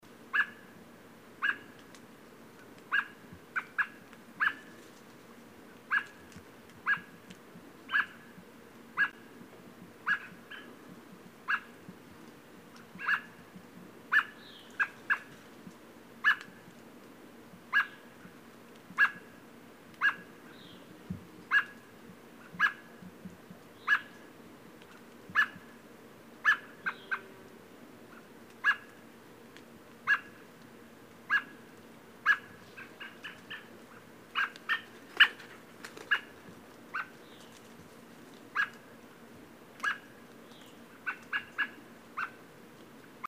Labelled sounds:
American Robin (Turdus migratorius)
- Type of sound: call
- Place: Katmai Dormitory, King Salmon, AK, United States
- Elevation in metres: 10
- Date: 2015-07-27 05:53
- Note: In low hedges of balsam poplar and birch. Local area was at the edge of a parking lot in a rural Alaskan village